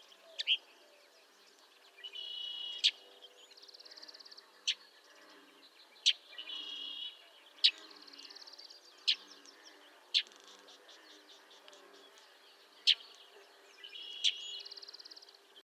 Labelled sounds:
Northern Mockingbird (Mimus polyglottos)
- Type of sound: song